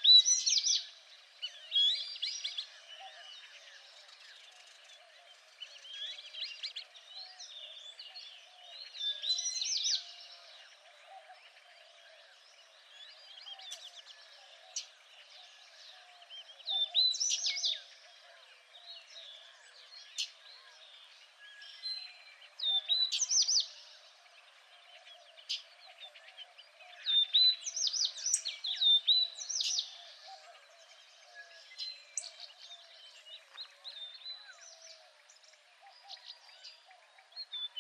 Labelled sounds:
Happy Wren (Pheugopedius felix)
- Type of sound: song